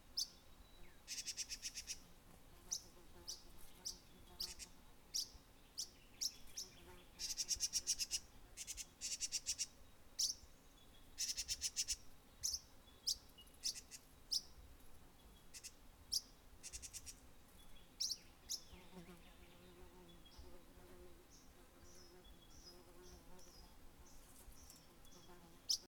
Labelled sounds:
Rockwarbler (Origma solitaria)
- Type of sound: call